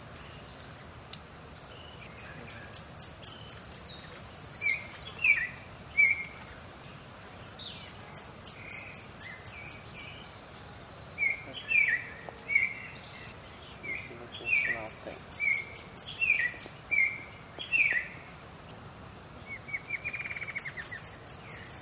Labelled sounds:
Ochre-breasted Foliage-gleaner (Anabacerthia lichtensteini)
- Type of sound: call
- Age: adult
- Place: PN Iguacu, Parana state, Brazil
- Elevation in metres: 220
- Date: 2023-11-21 7:39
- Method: in the hand